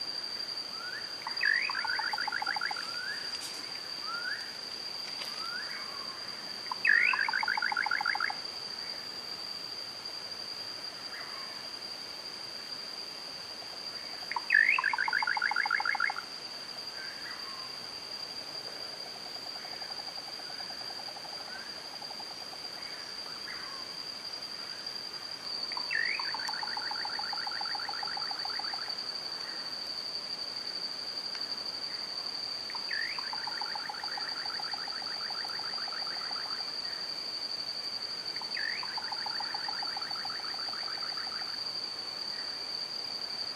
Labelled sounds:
Little Nightjar (Setopagis parvula)